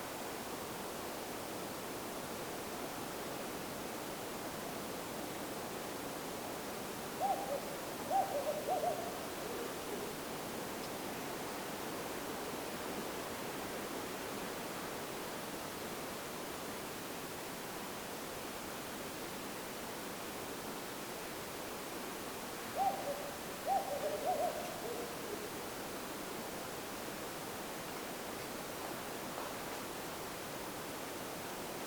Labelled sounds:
African Wood Owl (Strix woodfordii)
- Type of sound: song